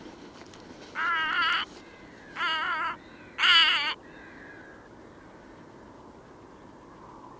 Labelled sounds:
Little Egret (Egretta garzetta)
- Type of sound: flight call
- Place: Fort-Mahon-Plage, Somme, Hauts-de-France, France
- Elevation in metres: 0
- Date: 2019-01-01 09:00